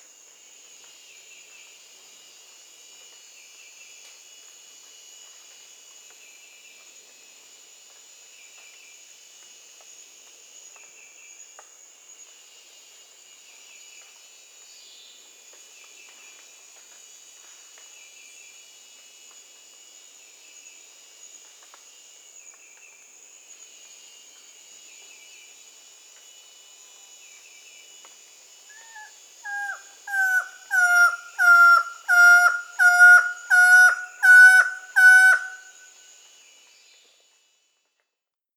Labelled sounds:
Slaty-backed Forest Falcon (Micrastur mirandollei)
- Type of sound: song